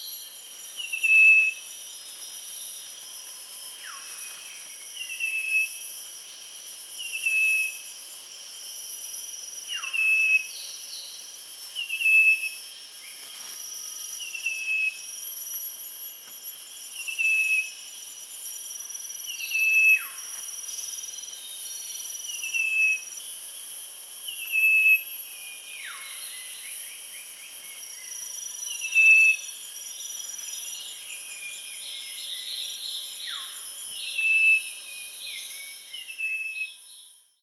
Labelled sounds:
Striped Wren-Babbler (Kenopia striata)
- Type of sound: song